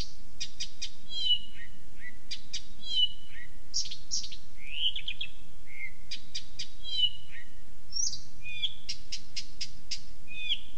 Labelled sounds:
Blyth's Reed Warbler (Acrocephalus dumetorum)
- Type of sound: song